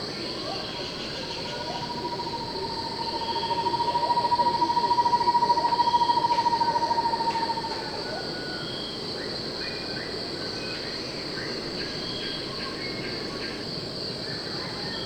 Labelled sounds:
Asian Barred Owlet (Glaucidium cuculoides)
- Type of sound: call, song
- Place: Cat Tien National Park, Cochinchina, Vietnam
- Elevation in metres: 70
- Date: 2013-01-02 05:45